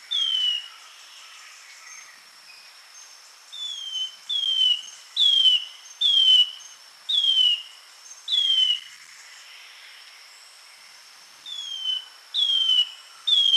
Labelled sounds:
Alagoas Antwren (Myrmotherula snowi)